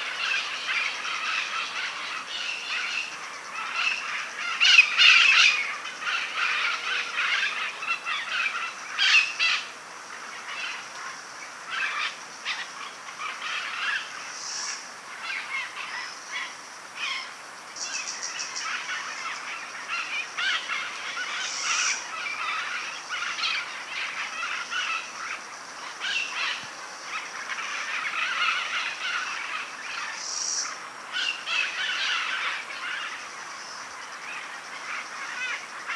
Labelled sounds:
Mitred Parakeet (Psittacara mitratus)